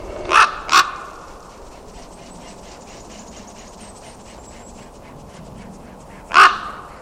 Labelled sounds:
Northern Raven (Corvus corax)
- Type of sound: flight call
- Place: Le Pertuis, Haute-Loire, Auvergne-Rhône-Alpes, France
- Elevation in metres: 1053
- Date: 2019-01-22 17:00